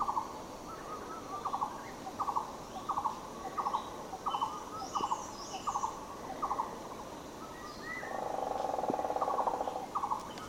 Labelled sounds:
Pale-headed Woodpecker (Gecinulus grantia)